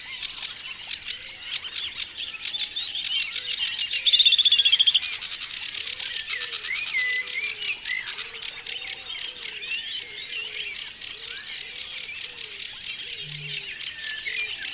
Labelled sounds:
Sedge Warbler (Acrocephalus schoenobaenus)